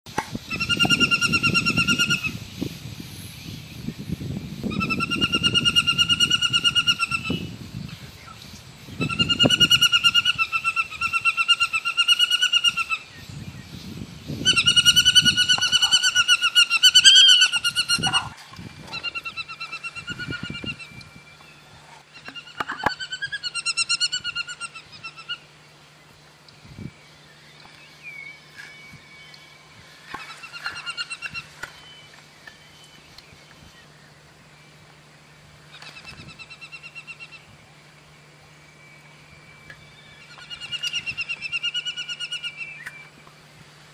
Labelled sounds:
Aplomado Falcon (Falco femoralis)
- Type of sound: song
- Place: Santa Rita do Novo Destino, Goiás, Chácara Jayrson, Brazil
- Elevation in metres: 500
- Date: 2018-09-23 14:53